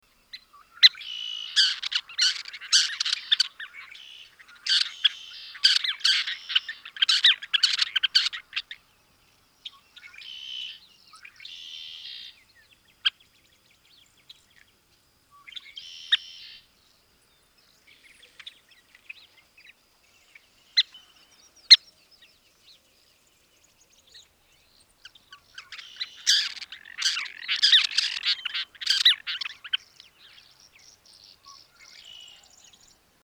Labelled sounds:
Scissor-tailed Flycatcher (Tyrannus forficatus)
- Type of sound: call
- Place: US-83, Real Co., Texas, United States
- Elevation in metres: 700
- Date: 2013-04-16 11:00
- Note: calls from a pair of birds in response to playback. Most of the calls given right the pair landed next to each other upon flying in responding to playback, though some of the calls given in flight. Habitat was mostly open fields with some scattered clumps of oaks